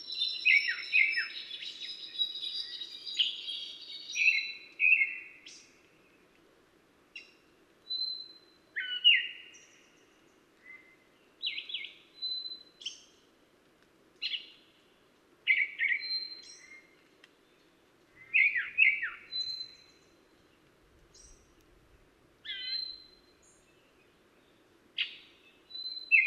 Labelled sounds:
Black Thrush (Turdus infuscatus)
- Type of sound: song